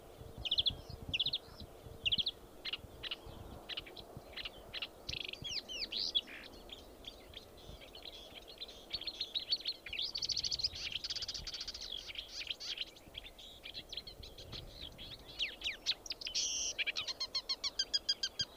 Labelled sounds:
Marsh Warbler (Acrocephalus palustris)
- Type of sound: song
- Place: Lexmond, Vijfheerenlanden, Zuid-Holland, Netherlands
- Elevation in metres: 0
- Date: 2020-05-21 08:45